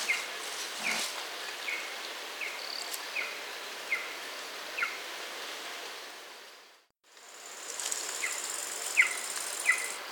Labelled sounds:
Golden Eagle (Aquila chrysaetos)